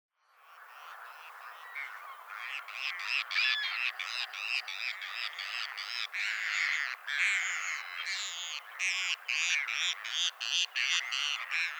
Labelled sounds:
Bonaparte's Gull (Chroicocephalus philadelphia)
- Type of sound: flight call
- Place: Parsons Beach Rd, Kennebunk, Maine, United States
- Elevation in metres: 0
- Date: 2012-05-18 15:29
- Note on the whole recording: flock flying over the inlet